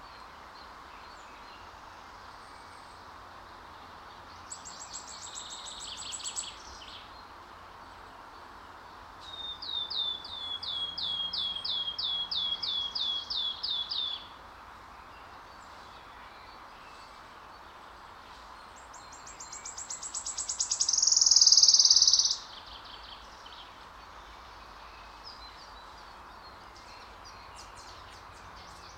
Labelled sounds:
Wood Warbler (Phylloscopus sibilatrix)
- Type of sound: song